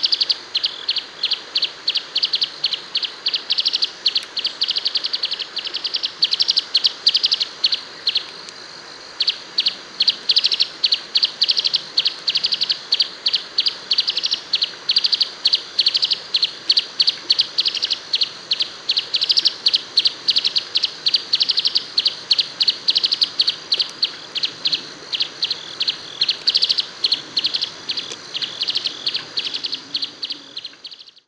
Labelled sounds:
Streaked Spiderhunter (Arachnothera magna)
- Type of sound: alarm call